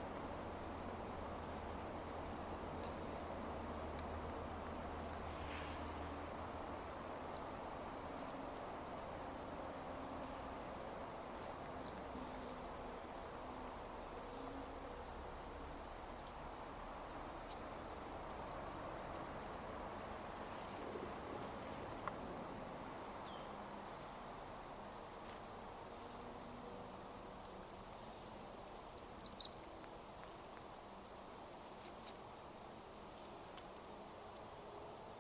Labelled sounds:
African Blue Tit (Cyanistes teneriffae)
- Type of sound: alarm call, call
- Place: Isora (near Guía de Isora), Santa Cruz de Tenerife, Canarias, Spain
- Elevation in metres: 1300
- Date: 2018-11-24 11:30